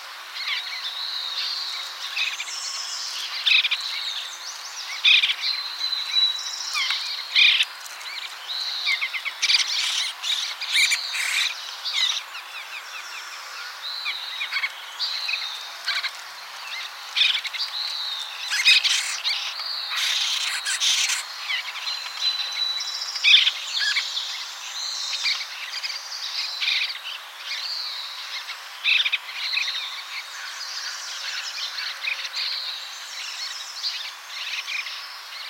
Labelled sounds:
White-breasted Nuthatch (Sitta carolinensis)
- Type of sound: begging call, call
- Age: adult, nestling
- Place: Kelley Point Park, North Portland, Multnomah County, Oregon, United States
- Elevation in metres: 10
- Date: 2019-06-02 12:54
- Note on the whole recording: Nestlings in nest cavity. Adult feeding